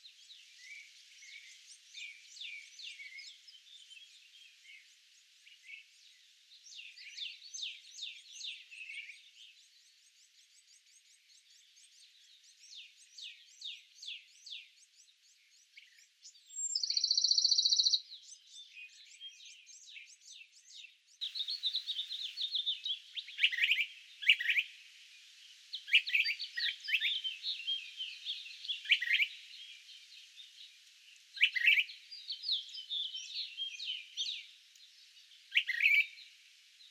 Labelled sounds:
Bewick's Wren (Thryomanes bewickii)
- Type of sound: song